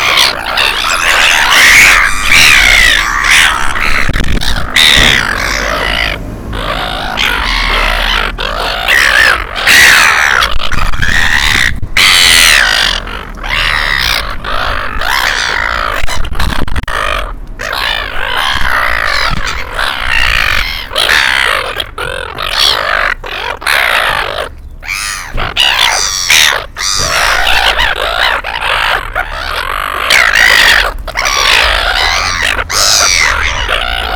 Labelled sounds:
Silver Gull (Chroicocephalus novaehollandiae)
- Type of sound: call